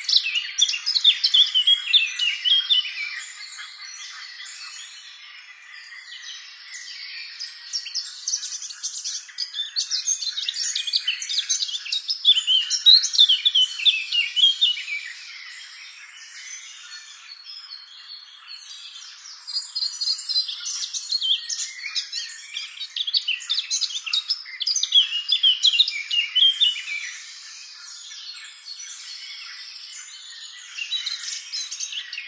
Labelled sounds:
Eurasian Blackcap (Sylvia atricapilla)
- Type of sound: song